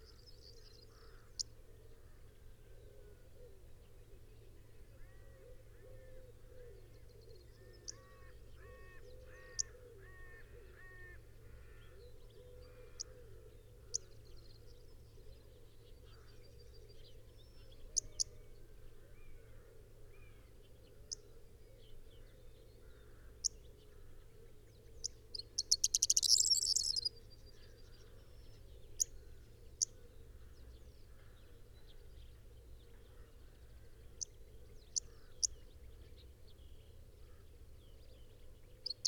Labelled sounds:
Corn Bunting (Emberiza calandra)